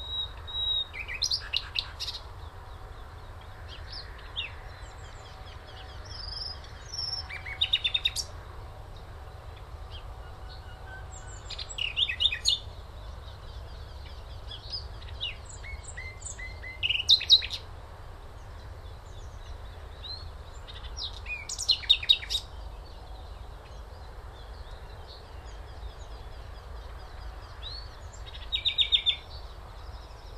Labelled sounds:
Common Nightingale (Luscinia megarhynchos)
- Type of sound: song